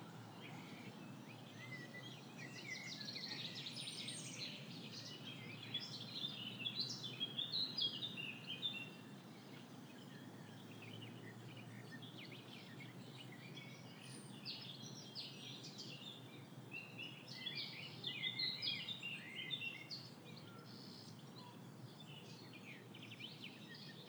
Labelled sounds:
Eurasian Blackcap (Sylvia atricapilla)